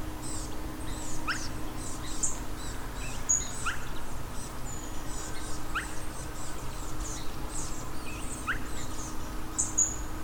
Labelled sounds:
Pacific-slope Flycatcher (Empidonax difficilis)